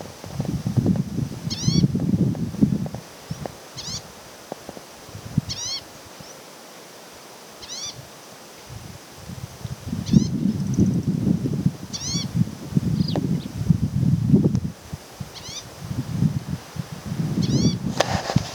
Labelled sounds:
Green-tailed Towhee (Pipilo chlorurus)
- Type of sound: call
- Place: Ash Valley - Vagrant Trap, United States
- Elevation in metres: 1600
- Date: 2017-05-12 08:01